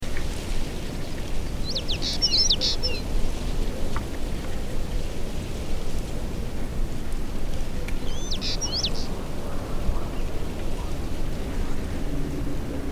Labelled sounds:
Siberian Stonechat (Saxicola maurus)
- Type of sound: song
- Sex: male
- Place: Fields south of Shuhe, nr Lijiang, Yunnan, China
- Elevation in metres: 2420
- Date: 2012-06-13 09:20
- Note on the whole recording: Almost certainly nesting nearby. This song is surprisingly quiet, given from a low perch. About a minute later the male flew up and gave a (different, and louder) flight song whilst parachuting down like a pipit, momentarily hovering in the air - too windy to record